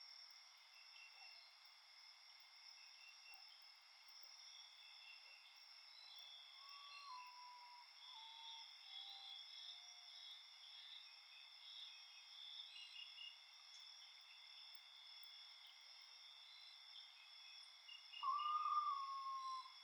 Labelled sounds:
Common Potoo (Nyctibius griseus)
- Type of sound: song